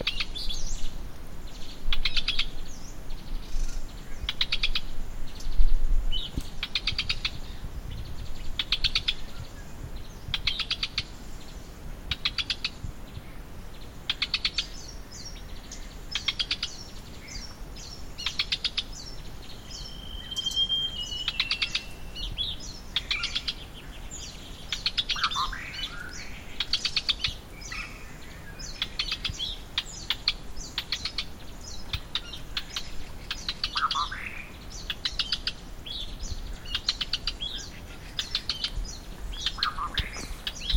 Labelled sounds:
White-bellied Redstart (Luscinia phaenicuroides)
- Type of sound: call
- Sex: female
- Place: Doi Lang, Chiang Mai, Thailand
- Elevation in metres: 1300
- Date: 2013-11-23 07:00
- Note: I recorded this and the bird came out in the open upon playback